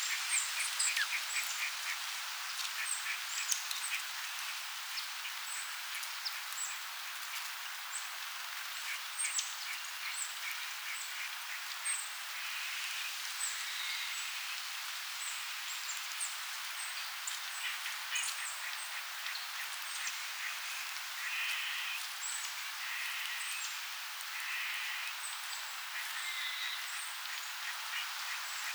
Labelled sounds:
Dark-eyed Junco (Junco hyemalis)
- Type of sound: call
- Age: adult
- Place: 426 Heritage Drive, Luray, Page County, Virginia, United States
- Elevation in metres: 300
- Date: 2024-01-25 15:08